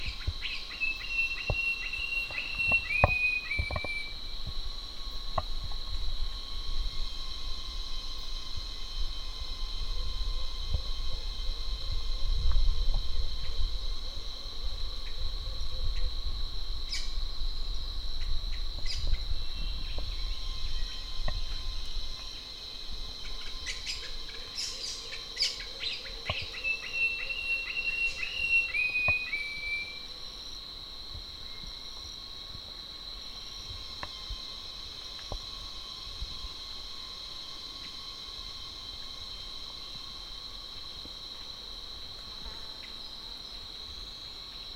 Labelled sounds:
Seram Golden Bulbul (Hypsipetes affinis)
- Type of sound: song
- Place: near Wahai, Manusela National Park, Seram, Maluku, Indonesia
- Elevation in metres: 50
- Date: 2017-09-16 09:00